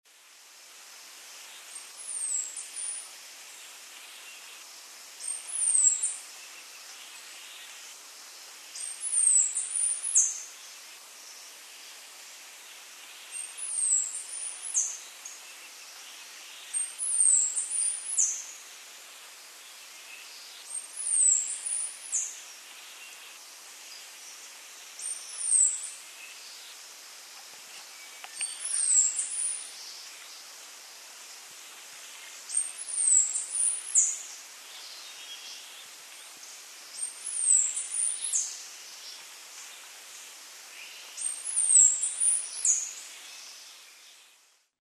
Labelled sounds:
Chestnut-capped Brushfinch (Arremon brunneinucha)
- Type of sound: song
- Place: Selva Negra, Nicaragua
- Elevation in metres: 1200